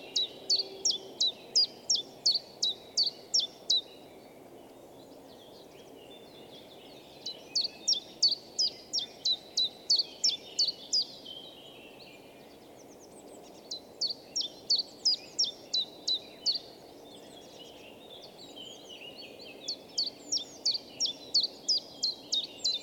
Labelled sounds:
Common Chiffchaff (Phylloscopus collybita)
- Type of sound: song